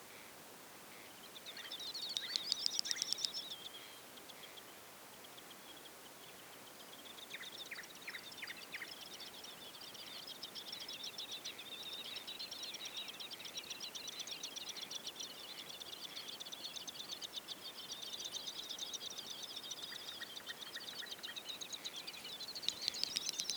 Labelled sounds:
Great Snipe (Gallinago media)
- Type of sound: song